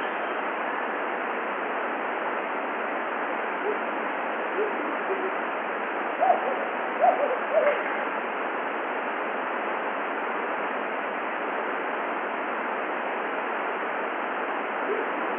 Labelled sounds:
African Wood Owl (Strix woodfordii)
- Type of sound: call